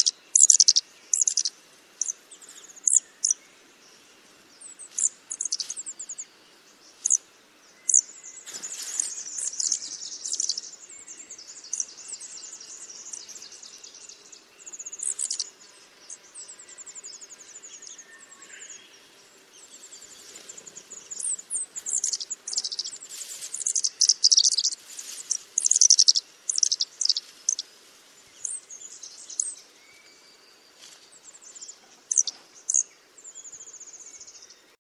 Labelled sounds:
Superb Fairywren (Malurus cyaneus)
- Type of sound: Call and alarm call